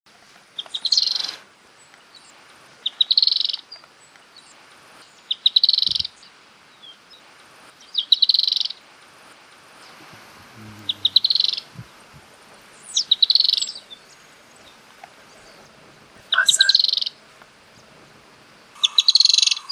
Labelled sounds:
Firewood-gatherer (Anumbius annumbi)
- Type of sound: song
- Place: Cristalina, Goiás, Brazil
- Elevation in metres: 1200
- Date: 2018-02-01 11:28